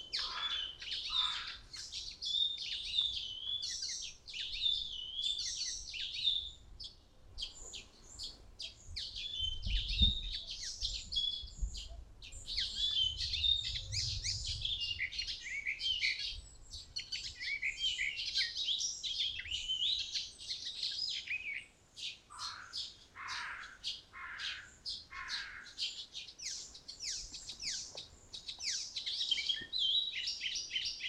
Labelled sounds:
Icterine Warbler (Hippolais icterina)
- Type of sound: song